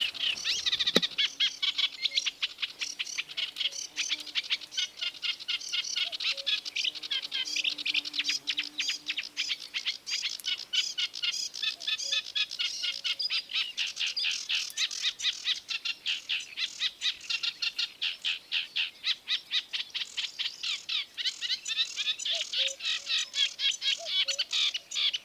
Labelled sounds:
Eurasian Reed Warbler (Acrocephalus scirpaceus)
- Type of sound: song
- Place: Gmina Góra, górowski, Dolnośląskie, Poland
- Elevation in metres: 80
- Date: 2022-05-08 09:55